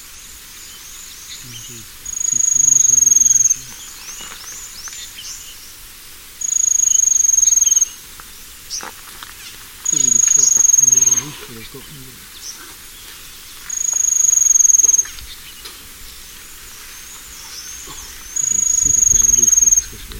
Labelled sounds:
Indochinese Bush Lark (Mirafra erythrocephala)
- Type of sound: song
- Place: Prey Veng, Cambodia
- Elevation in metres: 90
- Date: 2016-02-06 09:30